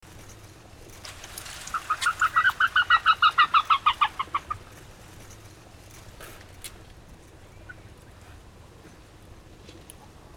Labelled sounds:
Australian Crake (Porzana fluminea)
- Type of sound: call
- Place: Fivebough Wetlands, Leeton, New South Wales, Australia
- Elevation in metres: 130
- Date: 2016-01-12 11:00
- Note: calls from the same bird as in XC311783